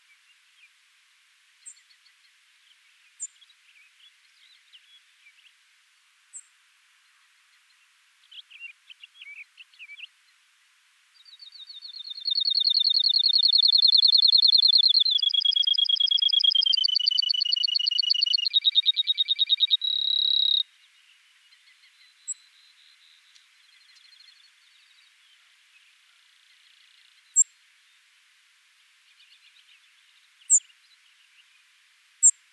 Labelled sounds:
Brewer's Sparrow (Spizella breweri)